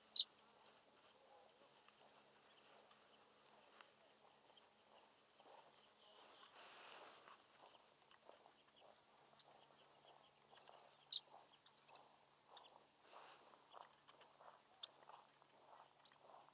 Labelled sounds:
Snow Bunting (Plectrophenax nivalis)